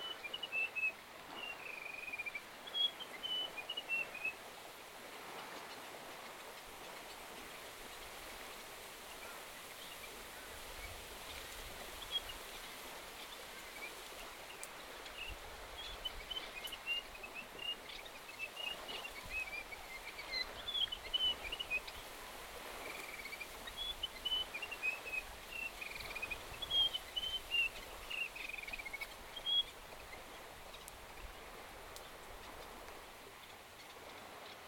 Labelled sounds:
Mangrove Gerygone (Gerygone levigaster)
- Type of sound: song